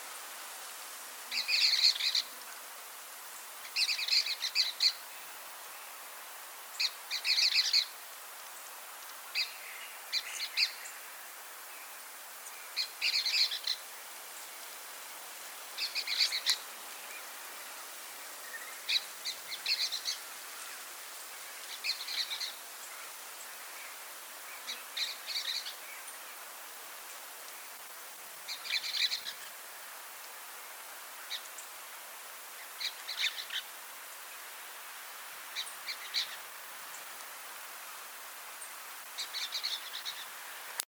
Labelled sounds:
Greater Wagtail-Tyrant (Stigmatura budytoides)
- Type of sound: call